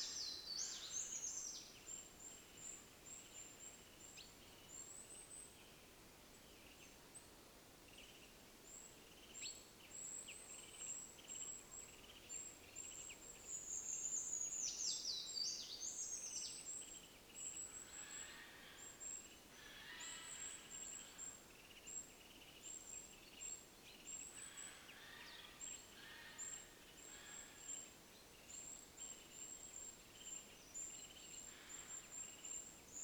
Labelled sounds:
Eurasian Treecreeper (Certhia familiaris)
- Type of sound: song